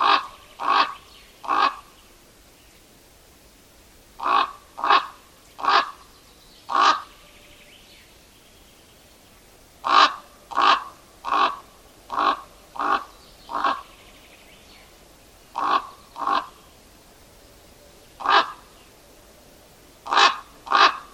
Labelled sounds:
Northern Raven (Corvus corax)
- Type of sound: call